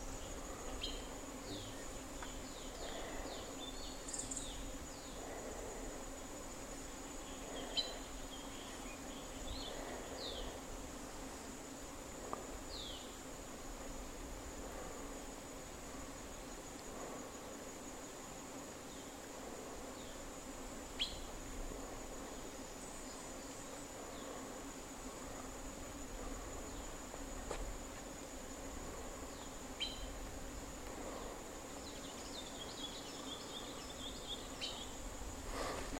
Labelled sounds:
Comoros Thrush (Turdus bewsheri)
- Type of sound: call